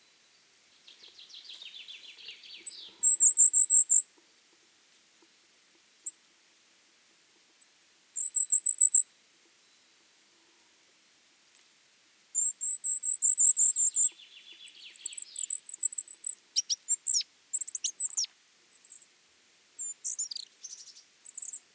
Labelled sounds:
Goldcrest (Regulus regulus)